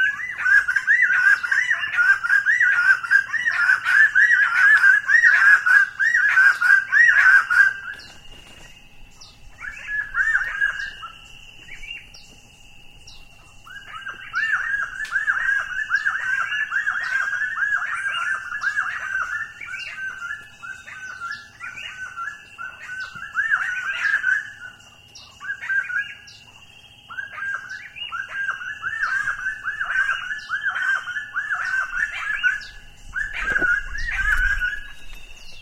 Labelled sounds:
Black-fronted Wood Quail (Odontophorus atrifrons)
- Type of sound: song